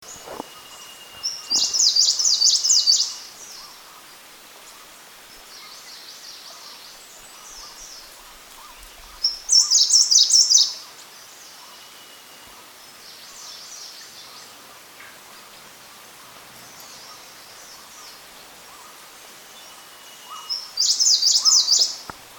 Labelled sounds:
Davison's Leaf Warbler (Phylloscopus intensior)
- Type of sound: song
- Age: adult
- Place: Ang Ka Summit Trail, Doi Inthanon National Park, Thailand
- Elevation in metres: 2500
- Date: 2024-02-11 09:00